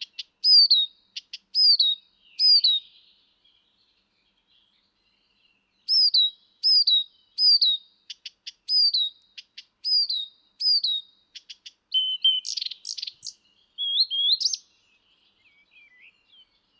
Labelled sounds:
Blyth's Reed Warbler (Acrocephalus dumetorum)
- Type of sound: song